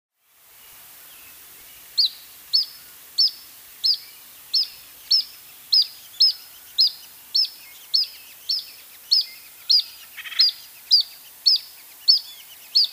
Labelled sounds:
Pygmy Nuthatch (Sitta pygmaea)
- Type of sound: call, flight call
- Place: Los Huecos Road, Mount Laguna, San Diego County, California, United States
- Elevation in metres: 1800
- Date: 2020-05-21 06:38
- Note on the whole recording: single bird perched on tree branch and called with single notes, then it trilled in flight and landed farther away, it then called some more with what sounded like a second bird